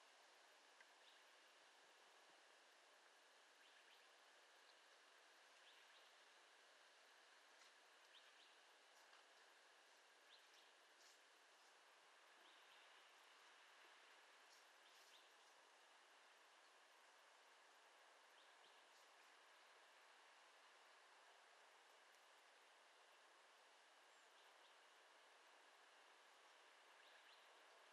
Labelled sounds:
Curve-billed Thrasher (Toxostoma curvirostre)
- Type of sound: dawn calling